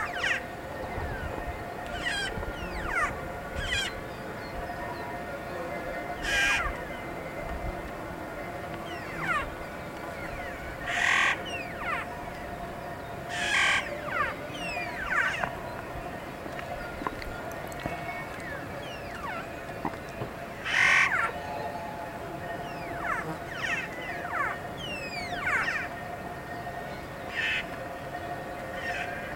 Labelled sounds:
Spotted Nutcracker (Nucifraga caryocatactes)
- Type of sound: begging call